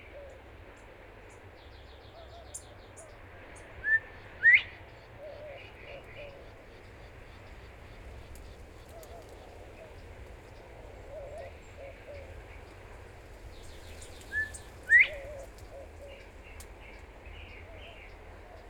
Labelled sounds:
Yucatan Bobwhite (Colinus nigrogularis)
- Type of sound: song